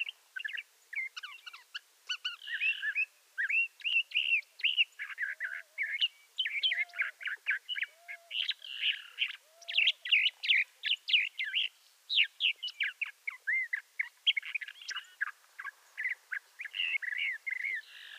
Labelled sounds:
Northern Mockingbird (Mimus polyglottos)
- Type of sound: song